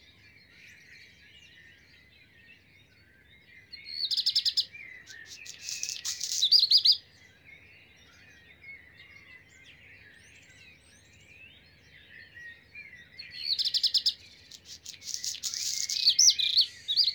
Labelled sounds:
Black Redstart (Phoenicurus ochruros)
- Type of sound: song